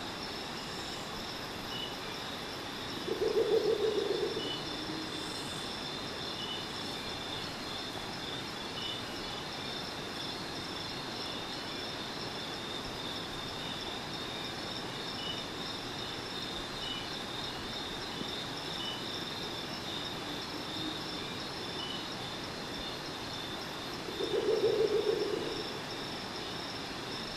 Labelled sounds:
Band-bellied Owl (Pulsatrix melanota)
- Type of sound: song